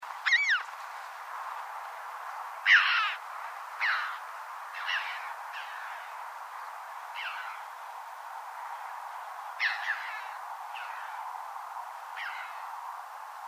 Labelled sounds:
Red-billed Chough (Pyrrhocorax pyrrhocorax)
- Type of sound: flight call
- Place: Timoneda d'Alfés, Lleida, Catalonia, Spain
- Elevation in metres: 190
- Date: 2012-12-26 11:51
- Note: Birds in a flock